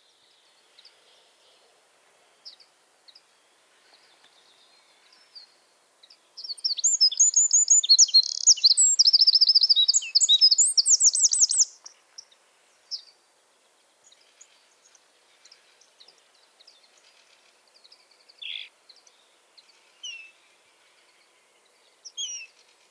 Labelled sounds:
Eurasian Wren (Troglodytes troglodytes)
- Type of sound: song